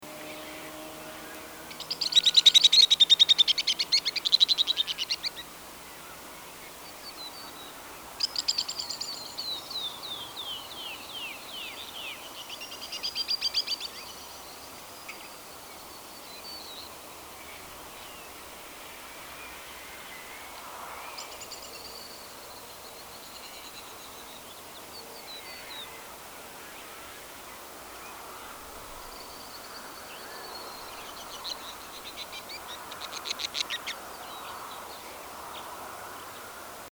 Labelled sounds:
White-throated Swift (Aeronautes saxatalis)
- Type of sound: flight call
- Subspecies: saxatalis
- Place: Colorado National Monument, Mesa County, Colorado, United States
- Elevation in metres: 2000
- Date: 2015-04-23 10:59